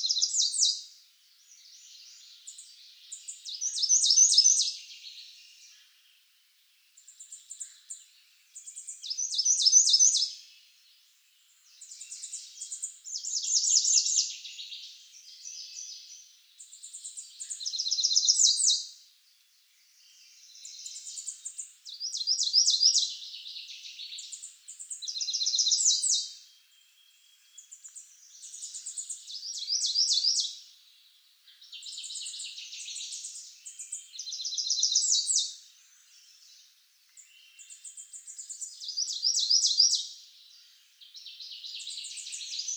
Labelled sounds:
American Redstart (Setophaga ruticilla)
- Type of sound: song